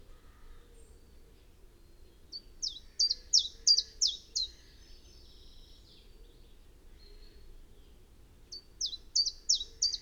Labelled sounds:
Common Chiffchaff (Phylloscopus collybita)
- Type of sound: song
- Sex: male
- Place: Ryedale District (near West Heslerton), North Yorkshire, England, United Kingdom
- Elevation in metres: 170
- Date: 2014-06-13 05:54